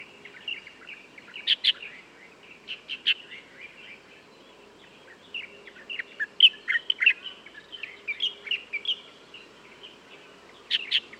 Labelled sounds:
Styan's Bulbul (Pycnonotus taivanus)
- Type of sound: song
- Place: Beinan Cultural Park, Taiwan
- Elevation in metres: 50
- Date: 2020-04-23 06:30